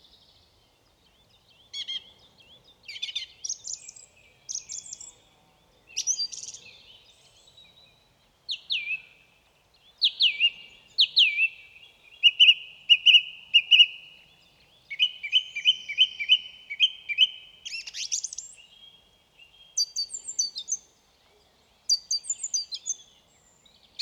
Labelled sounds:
Song Thrush (Turdus philomelos)
- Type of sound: song